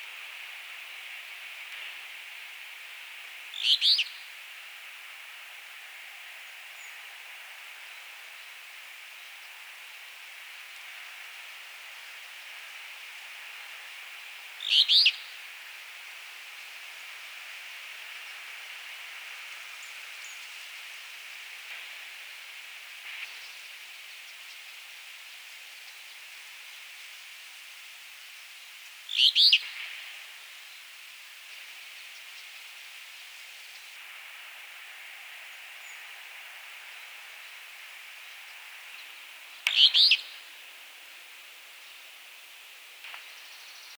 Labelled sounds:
Alder Flycatcher (Empidonax alnorum)
- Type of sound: call